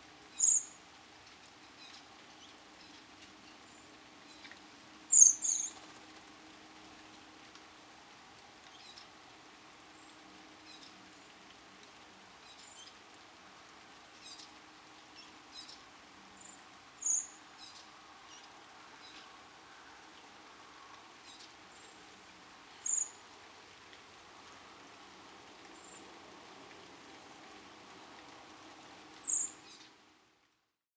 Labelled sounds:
Common Blackbird (Turdus merula)
- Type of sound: call